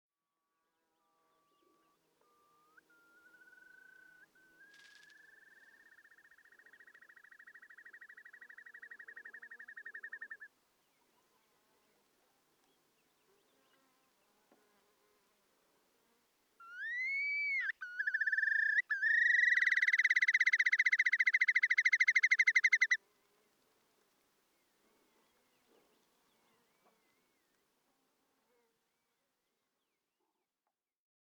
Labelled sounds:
Hudsonian Whimbrel (Numenius hudsonicus)
- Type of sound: song
- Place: Coffee Dome, Kougarok Road, Nome Census Area, Alaska, United States
- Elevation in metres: 180
- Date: 2017-06-06 07:30